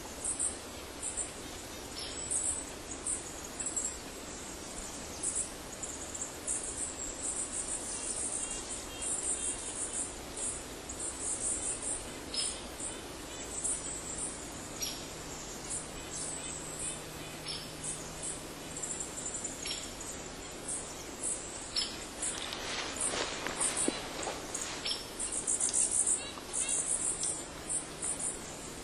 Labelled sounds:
Dark-eyed Junco (Junco hyemalis)